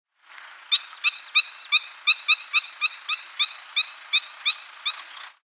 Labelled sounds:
Black-winged Stilt (Himantopus himantopus)
- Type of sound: flight call
- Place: Rubish dump Quriyat, Oman
- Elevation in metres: 50
- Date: 2012-12-18 08:50